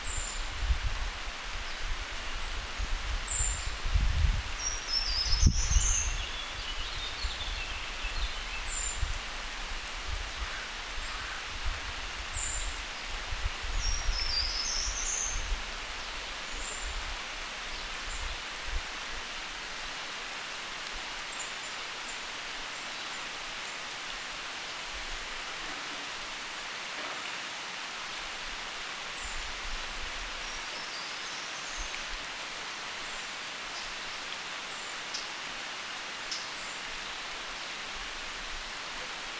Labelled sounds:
Short-toed Treecreeper (Certhia brachydactyla)
- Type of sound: song